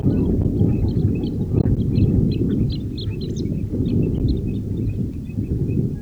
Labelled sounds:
Little Stint (Calidris minuta)
- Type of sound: call, flight call
- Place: Oldzeyte, O'lziit, Ovorkhangai, Mongolia
- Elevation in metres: 1700
- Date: 2023-05-28 21:50